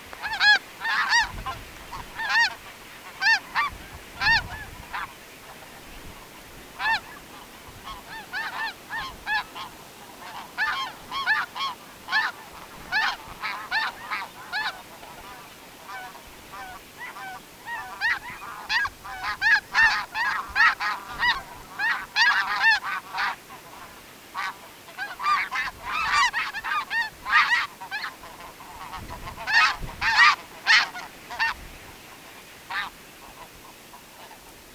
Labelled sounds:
Snow Goose (Anser caerulescens)